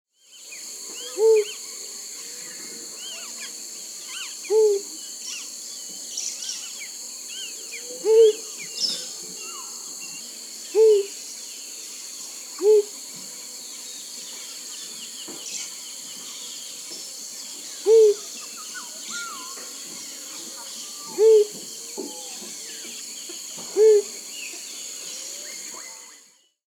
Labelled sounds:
Black-billed Coucal (Centropus bernsteini)
- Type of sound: call
- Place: near Malagufuk, Klasow Valley, Sorong, Papua Barat, Indonesia
- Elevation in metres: 100
- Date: 2019-08-18 16:00